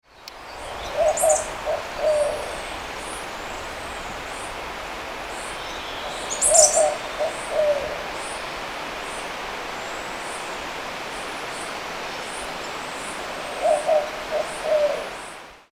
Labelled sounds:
White-winged Dove (Zenaida asiatica)
- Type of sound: call
- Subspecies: asiatica
- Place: Cusuco National Park, Honduras
- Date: 2014-06-10 09:30
- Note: In disturbed/open patch in forest